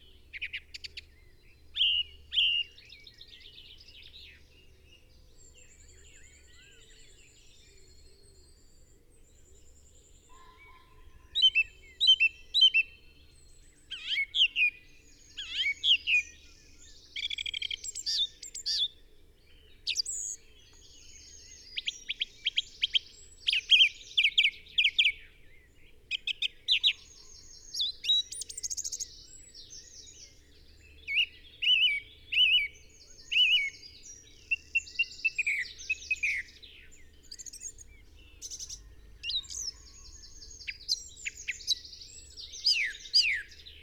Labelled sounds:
Song Thrush (Turdus philomelos)
- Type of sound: song